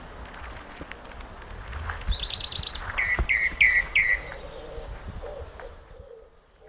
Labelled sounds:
Chalk-browed Mockingbird (Mimus saturninus)
- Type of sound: song
- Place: Mina Clavero, Córdoba, Argentina
- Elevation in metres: 900
- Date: 2021-10-10 06:40
- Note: Área urbana de Mina Clavero